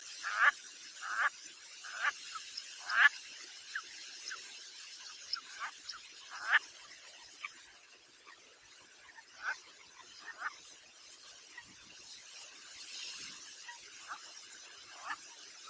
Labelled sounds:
Common Shelduck (Tadorna tadorna)
- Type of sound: call
- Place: Vendres swamp, France
- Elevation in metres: 0
- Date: 2002-04-18 09:00